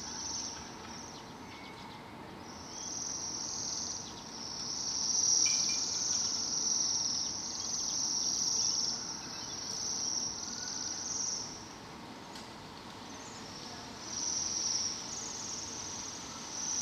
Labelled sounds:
Bohemian Waxwing (Bombycilla garrulus)